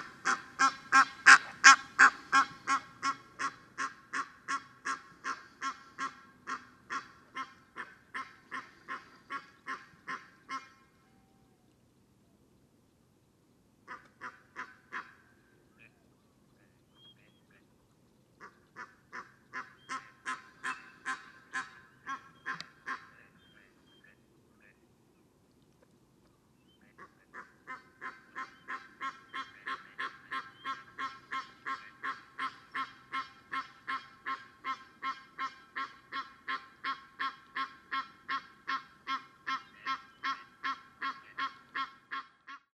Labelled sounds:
Egyptian Goose (Alopochen aegyptiaca)
- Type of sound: alarm call